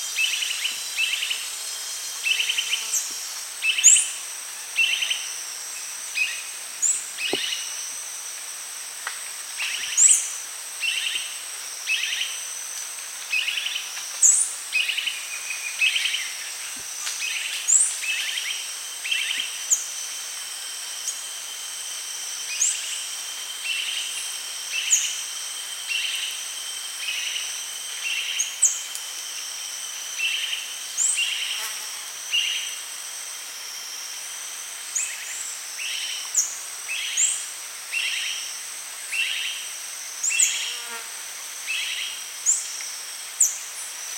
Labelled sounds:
Yellow-throated Flycatcher (Conopias parvus)
- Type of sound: song